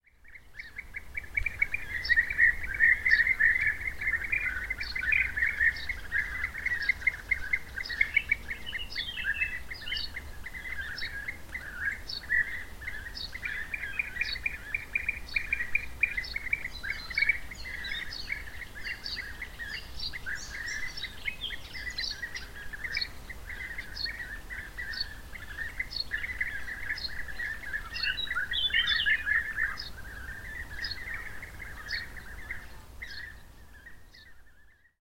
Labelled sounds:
European Bee-eater (Merops apiaster)
- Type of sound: call
- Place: Přerov, Přerov, Olomoucký kraj, Czech Republic
- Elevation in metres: 260
- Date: 2019-05-24 15:00